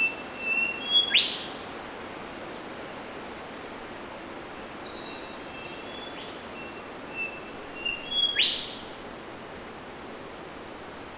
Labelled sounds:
Australian Golden Whistler (Pachycephala pectoralis)
- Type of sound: call